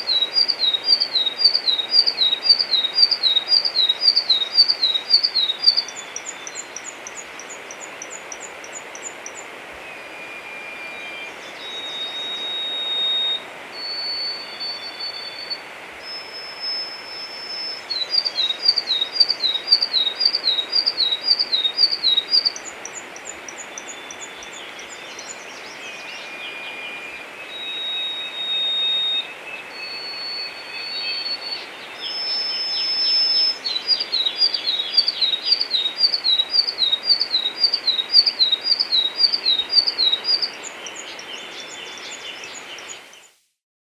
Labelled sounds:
Hume's Bush Warbler (Horornis brunnescens)